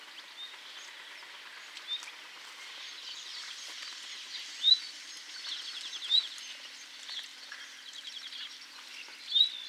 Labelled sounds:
Common Redstart (Phoenicurus phoenicurus)
- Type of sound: call, intermediate call
- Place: Rogliano, Haute-Corse, Corse, France
- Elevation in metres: 0
- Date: 2019-04-12 07:00